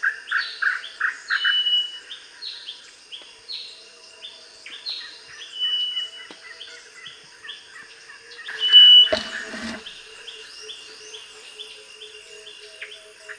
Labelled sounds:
Blackcap Illadopsis (Illadopsis cleaveri)
- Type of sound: song